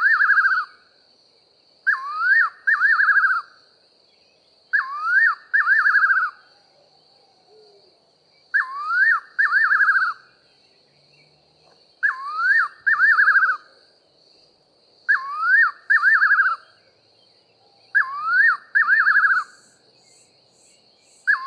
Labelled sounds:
Fiery-necked Nightjar (Caprimulgus pectoralis)
- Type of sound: song